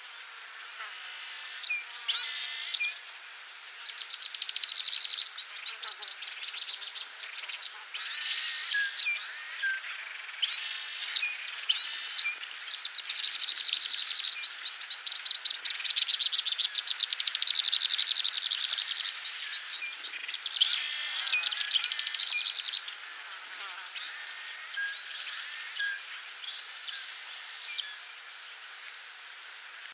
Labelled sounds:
Greenish Yellow Finch (Sicalis olivascens)
- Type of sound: song